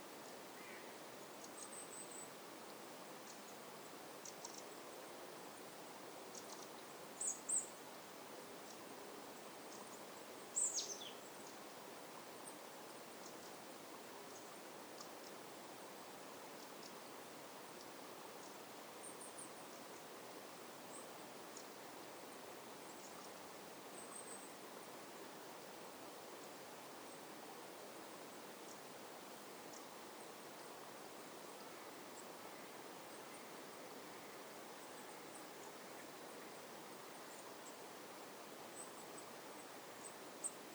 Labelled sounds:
Marsh Tit (Poecile palustris)
- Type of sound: call